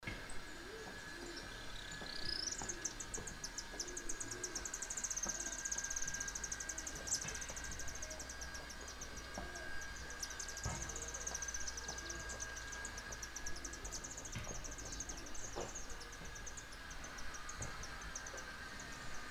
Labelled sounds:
Cream-winged Cinclodes (Cinclodes albiventris)
- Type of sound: song
- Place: Yavi, Jujuy, Argentina
- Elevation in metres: 3500
- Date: 2012-02-14 10:00
- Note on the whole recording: An adult with a juvenile